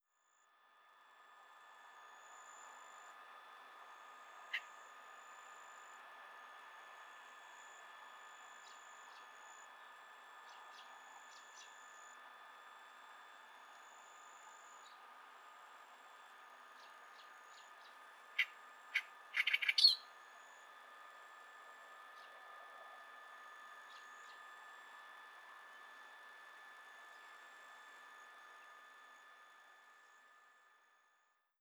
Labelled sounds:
Clamorous Reed Warbler (Acrocephalus stentoreus)
- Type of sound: call, subsong
- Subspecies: brunnescens
- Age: adult
- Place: Nurek, Faizobod, Khatlon Province, Tajikistan
- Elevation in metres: 650
- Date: 2022-06-20 14:30